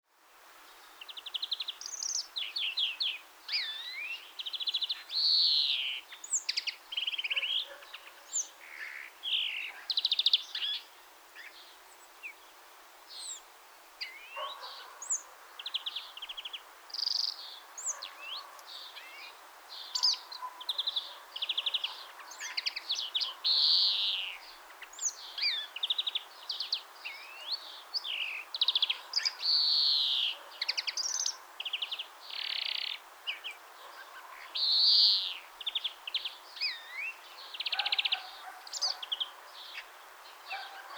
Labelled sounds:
European Greenfinch (Chloris chloris)
- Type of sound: song
- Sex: male
- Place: Gmina Lipowiec Kościelny (near Mława), mławski, mazowieckie, Poland
- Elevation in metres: 140
- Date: 2017-02-14 12:00